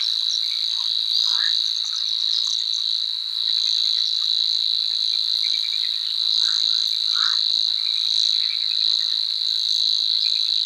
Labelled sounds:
Savi's Warbler (Locustella luscinioides)
- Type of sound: song